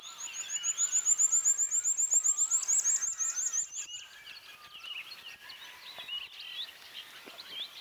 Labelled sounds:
Indochinese Bush Lark (Mirafra erythrocephala)
- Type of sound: song
- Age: adult
- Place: Kaeng Krachan. Nana Resort and adjacent farmland, Thailand
- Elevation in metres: 60
- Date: 2023-02-15 07:15
- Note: A short flight from perch on a wire to ground